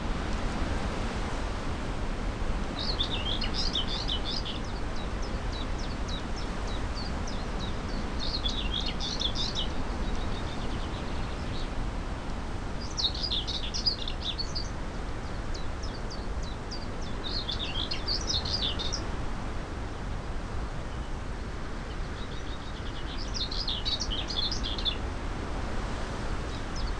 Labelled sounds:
Common Chiffchaff (Phylloscopus collybita)